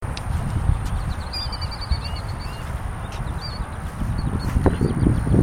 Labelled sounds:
Killdeer (Charadrius vociferus)
- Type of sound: flight call
- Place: Sugar Land, Fort Bend County, Texas, United States
- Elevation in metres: 20
- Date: 2015-03-31 12:22
- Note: Bird singing while fliying, seemed to feel threatened by me so it might be considered as an alarm call or flight call